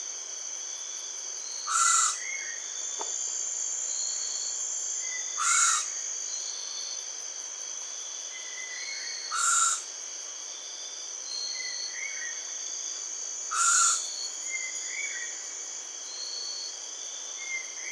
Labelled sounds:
Collared Scops Owl (Otus lettia)
- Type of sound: call
- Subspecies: erythrocampe
- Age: juvenile
- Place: Pak Sha O, Sai Kung District, New Territories, Hong Kong, China
- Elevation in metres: 70
- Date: 2021-04-21 21:30
- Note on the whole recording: Evergreen broadleaf secondary forest. Juvenile in nest. Normalised, 10dB NR, 24dB HP 600Hz